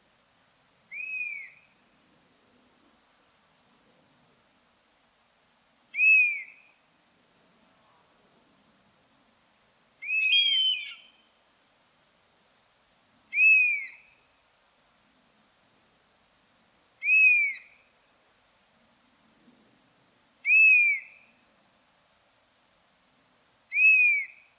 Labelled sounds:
European Honey Buzzard (Pernis apivorus)